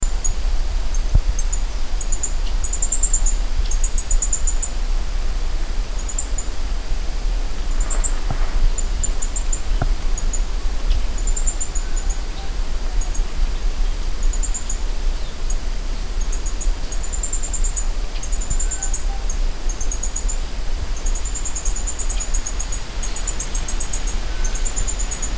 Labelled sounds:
Angolan Slaty Flycatcher (Melaenornis brunneus)
- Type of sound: call
- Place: Morro do Moco - higher areas (ANGOLA BIRDING ROUTE), Angola
- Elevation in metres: 2300
- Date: 2021-08-30 17:15